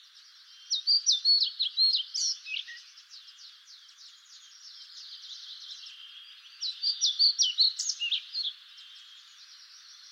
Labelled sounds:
European Pied Flycatcher (Ficedula hypoleuca)
- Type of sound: song
- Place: Målselv, Troms, Norway
- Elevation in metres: 190
- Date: 2006-06-05 06:00